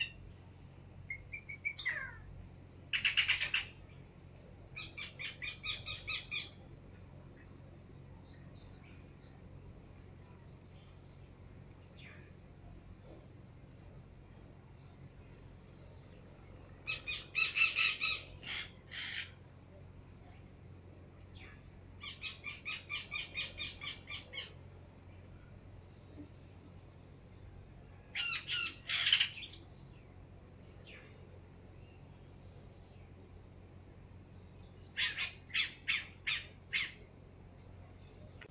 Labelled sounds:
Yellow-rumped Cacique (Cacicus cela)
- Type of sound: song